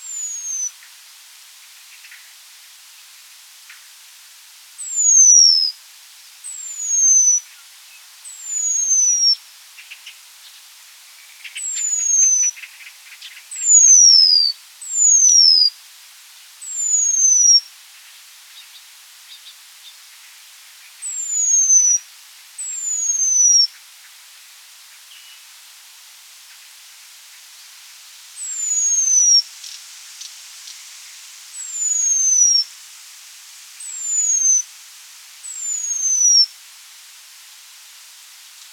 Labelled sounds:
Chinese Penduline Tit (Remiz consobrinus)
- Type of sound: song